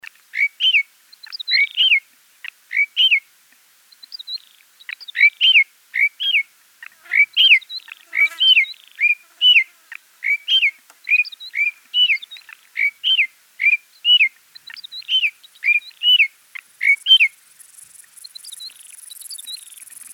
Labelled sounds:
Ant-eating Chat (Myrmecocichla formicivora)
- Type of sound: song
- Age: adult
- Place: Tankwa Padstal area, Breede River DC, Cape Winelands, Western Cape, South Africa
- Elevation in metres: 500
- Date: 2019-10-22 10:19